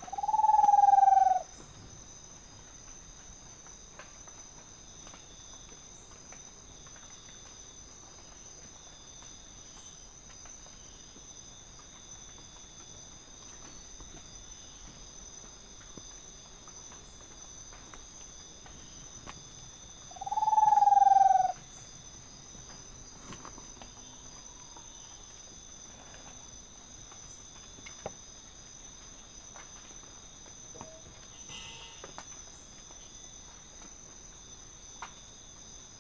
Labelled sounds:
Choco Screech Owl (Megascops centralis)